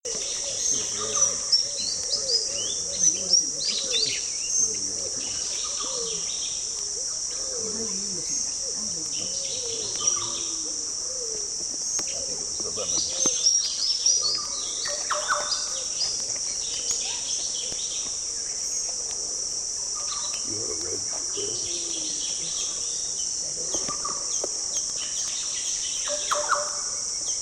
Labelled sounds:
Arafura Fantail (Rhipidura dryas)
- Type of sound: call
- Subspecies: dryas
- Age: adult
- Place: Fogg Dam, Litchfield Municipality, Northern Territory, Australia
- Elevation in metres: 10
- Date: 2017-10-17 09:00
- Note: calling from understorey by car park